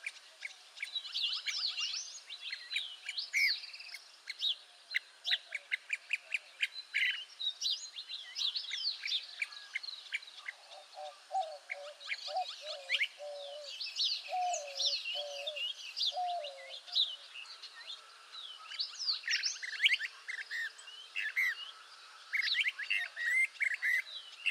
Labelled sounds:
Brown-crested Flycatcher (Myiarchus tyrannulus)